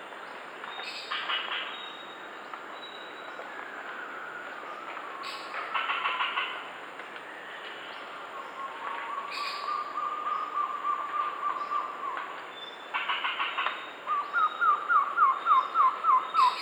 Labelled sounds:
Diard's Trogon (Harpactes diardii)
- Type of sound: song